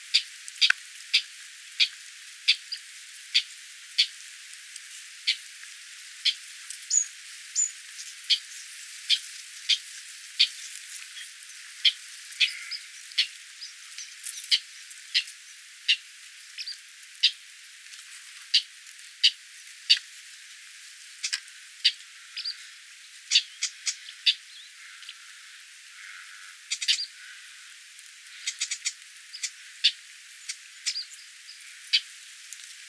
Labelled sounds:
Kilombero Weaver (Ploceus burnieri)
- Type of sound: call